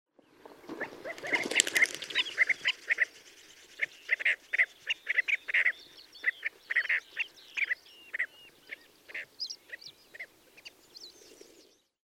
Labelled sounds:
Chestnut-bellied Sandgrouse (Pterocles exustus)
- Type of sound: call
- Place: Engikaret Lark plains, Arusha, Tanzania
- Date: 2019-10-30 07:30
- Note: Calls during take-off